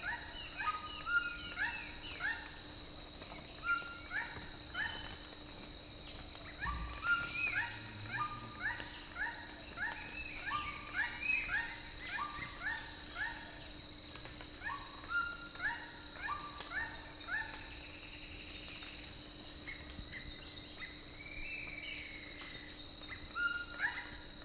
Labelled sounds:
White-throated Toucan (Ramphastos tucanus)
- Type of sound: song